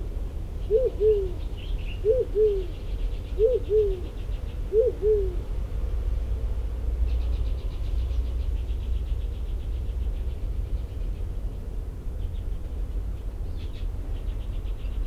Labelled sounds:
Mourning Collared Dove (Streptopelia decipiens)
- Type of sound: song